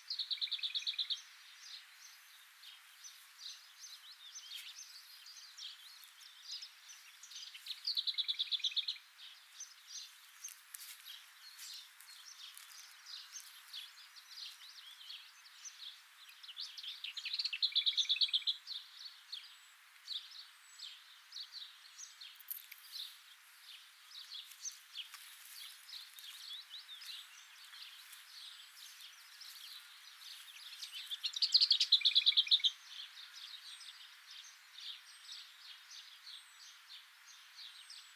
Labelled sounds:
Lesser Whitethroat (Curruca curruca)
- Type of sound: song